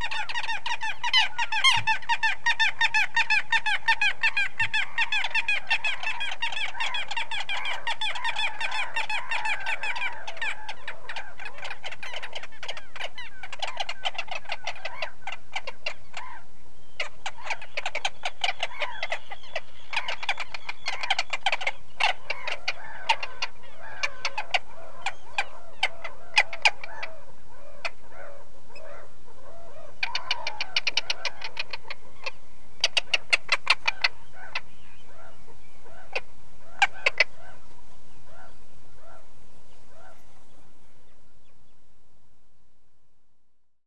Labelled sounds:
Little Gull (Hydrocoloeus minutus)
- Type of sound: call